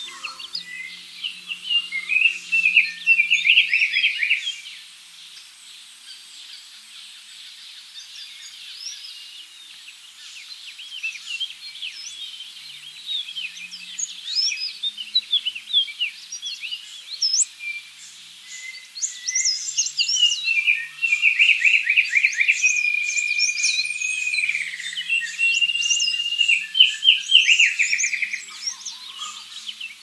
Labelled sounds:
Thick-billed Heleia (Heleia crassirostris)
- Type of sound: song
- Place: Golo Lusang, Flores, Indonesia
- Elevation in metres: 1100
- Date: 2015-07-16 10:30